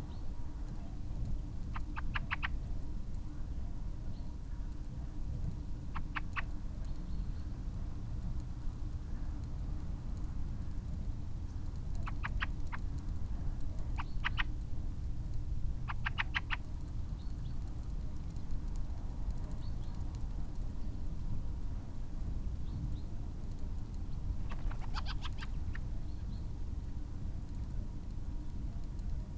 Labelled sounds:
Fieldfare (Turdus pilaris)